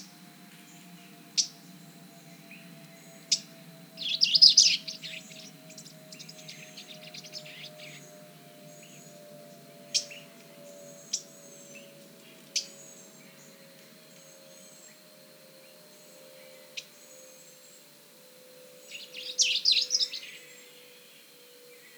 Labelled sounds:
Mourning Warbler (Geothlypis philadelphia)